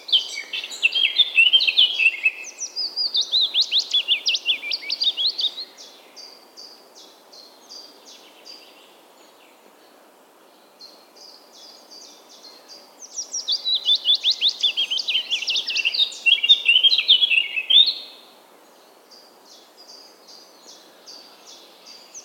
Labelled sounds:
Willow Warbler (Phylloscopus trochilus)
- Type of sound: song